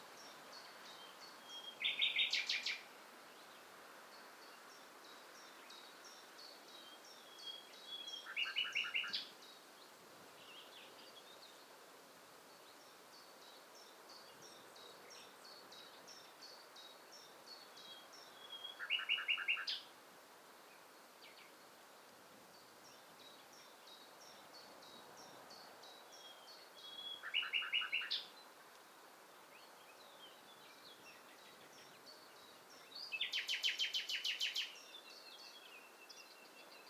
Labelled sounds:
Common Nightingale (Luscinia megarhynchos)
- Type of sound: song
- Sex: male
- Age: adult
- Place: La Porte-du-Der, Haute-Marne, Grand Est, France
- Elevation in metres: 130
- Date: 2021-05-07 13:51
- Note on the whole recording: Filtre passe-haut. Individu dans la partie basse d'une haie bocagère. Un peu de nuage et pas mal de vent